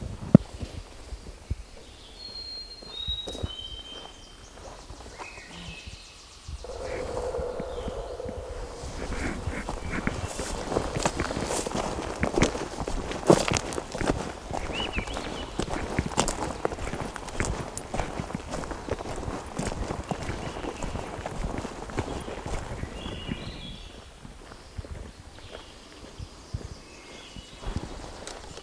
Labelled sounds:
White-throated Sparrow (Zonotrichia albicollis)